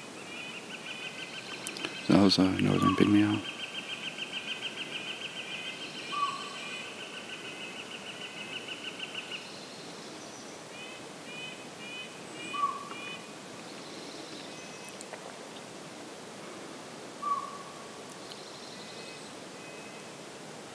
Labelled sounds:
Northern Pygmy Owl (Glaucidium californicum)
- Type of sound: call